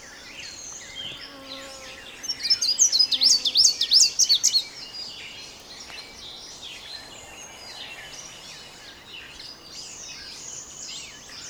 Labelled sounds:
Indigo Bunting (Passerina cyanea)
- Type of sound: song